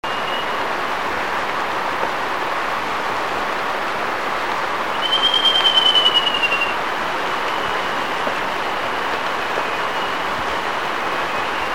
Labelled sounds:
Slaty-crowned Antpitta (Grallaricula nana)
- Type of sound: song
- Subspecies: occidentalis
- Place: Peru Hito Jesus, Cordillera del Condor, Cajamarca, Peru
- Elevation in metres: 2300
- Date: 2006-05-03